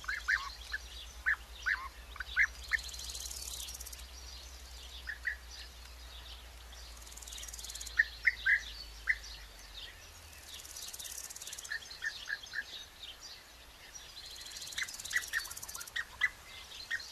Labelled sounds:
European Bee-eater (Merops apiaster)